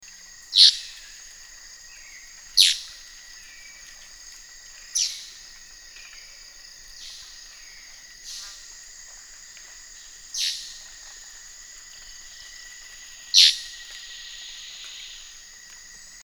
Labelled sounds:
Green-and-rufous Kingfisher (Chloroceryle inda)
- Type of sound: call
- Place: Mitu, Vaupes, Colombia
- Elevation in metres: 190
- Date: 2011-06-14 07:45
- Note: natural vocalization; calls from a flyby bird